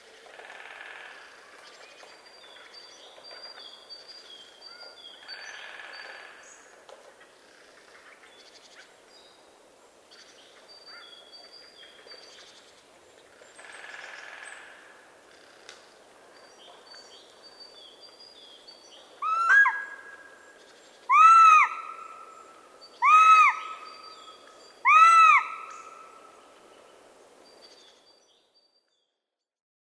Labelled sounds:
Northern Goshawk (Accipiter gentilis)
- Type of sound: begging call